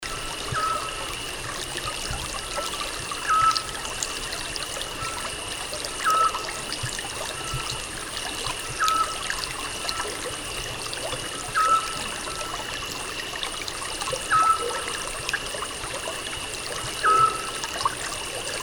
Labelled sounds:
Eurasian Scops Owl (Otus scops)
- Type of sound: song
- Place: Aguaviva de la Vega, Soria, Castilla y León, Spain
- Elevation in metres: 950
- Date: 2020-07-24 00:00